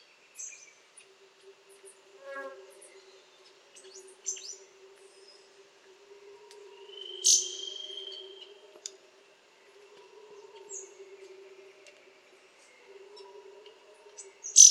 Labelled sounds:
Yellow-green Grosbeak (Caryothraustes canadensis)
- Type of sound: call